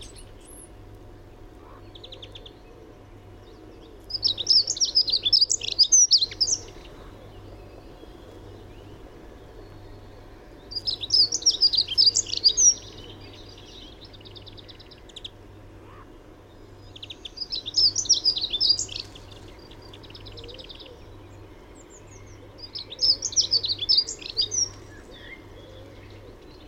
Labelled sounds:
Dunnock (Prunella modularis)
- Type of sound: song